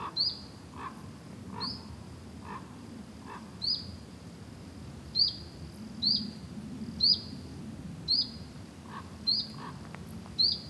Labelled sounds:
Common Chiffchaff (Phylloscopus collybita)